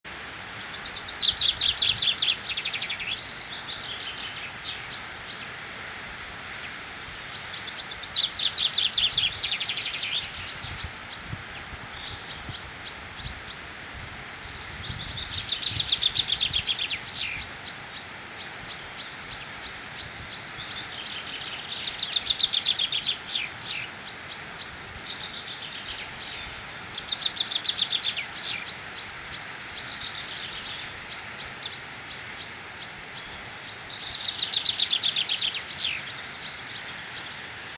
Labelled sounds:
Common Chaffinch (Fringilla coelebs)
- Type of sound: song
- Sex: male
- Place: Smiltene, Smiltenes pilsēta, Smiltene Municipality, Latvia
- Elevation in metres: 110
- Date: 2016-04-22 07:30